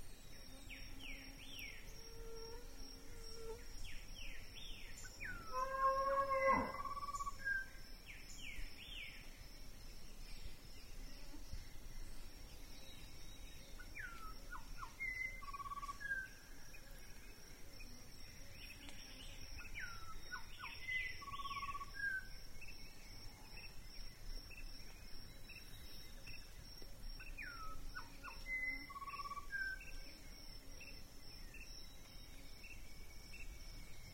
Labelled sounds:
Antioquia Wren (Thryophilus sernai)
- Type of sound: song